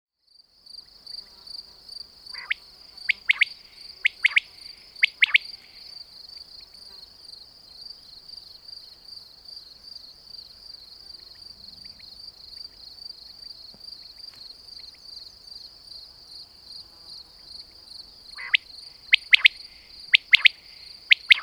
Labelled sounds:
Common Quail (Coturnix coturnix)
- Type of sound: song
- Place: Salgótarján, Salgótarján District, Nógrád County, Hungary
- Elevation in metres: 550
- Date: 2021-06-18 21:00